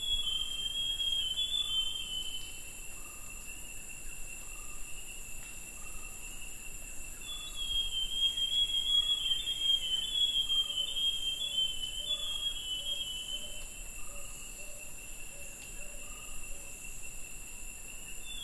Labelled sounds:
Forest Scrub Robin (Cercotrichas leucosticta)
- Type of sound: song